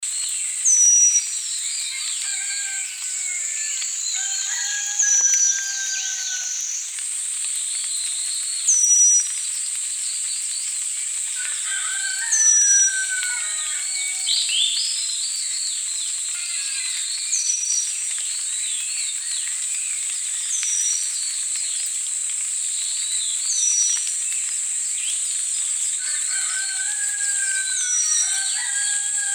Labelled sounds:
White-crowned Forktail (Enicurus leschenaulti)
- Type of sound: call
- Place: near Dongzhai Nature Reserve, Henan Province, China
- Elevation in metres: 120
- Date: 2014-06-15 05:25